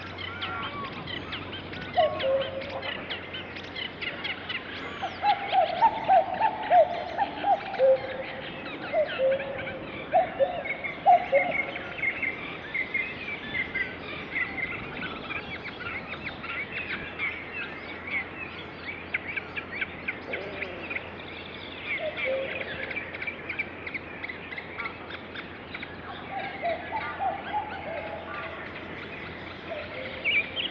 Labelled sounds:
Common Cuckoo (Cuculus canorus)